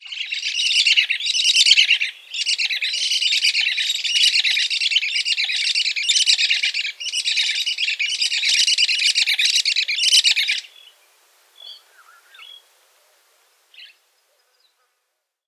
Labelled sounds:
Brown-hooded Kingfisher (Halcyon albiventris)
- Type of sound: call
- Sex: female, male
- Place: Mamusa Local Municipality (near Schweizer-Reneke), Bophirima, North West, South Africa
- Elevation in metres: 1400
- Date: 2021-04-09 10:00
- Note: Calling from telephone wire along road